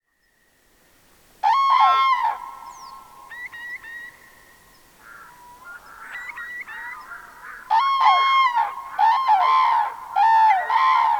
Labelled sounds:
Common Crane (Grus grus)
- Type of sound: call, duet, song
- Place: Iso Tolkansuo, Utajärvi-Vaala, Pohjois-Pohjanmaa, Finland
- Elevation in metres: 130
- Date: 2021-07-14 05:00
- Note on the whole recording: A pair of Cranes greeting the morning